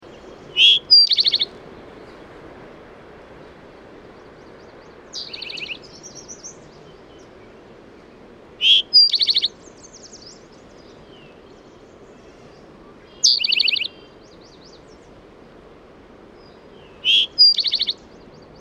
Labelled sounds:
Eastern Towhee (Pipilo erythrophthalmus)
- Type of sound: song
- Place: Pelee (near Leamington), Essex County, Ontario, Canada
- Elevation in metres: 180
- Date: 2019-05-16 14:00